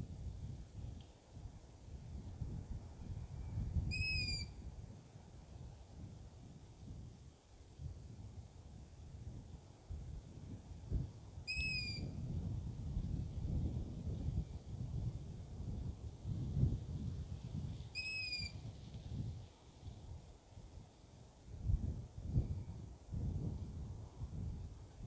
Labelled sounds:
Long-eared Owl (Asio otus)
- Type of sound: call